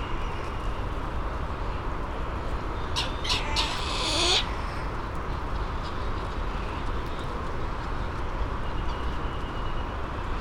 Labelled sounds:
Bonin Petrel (Pterodroma hypoleuca)